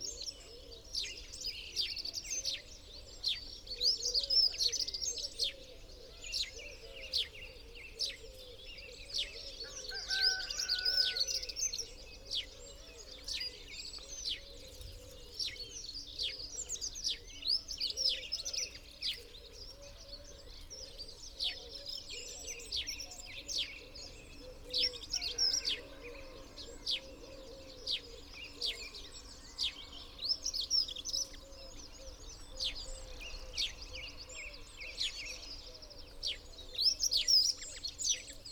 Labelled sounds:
Eurasian Tree Sparrow (Passer montanus)
- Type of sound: call